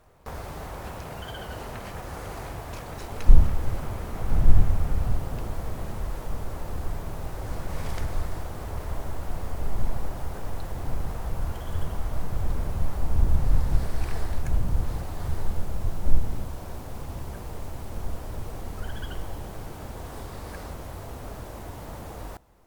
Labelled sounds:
Northern Hawk-Owl (Surnia ulula)
- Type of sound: alarm call
- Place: Visteby, Uppsala, Uppsala län, Sweden
- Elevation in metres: 30
- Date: 2020-02-15 17:00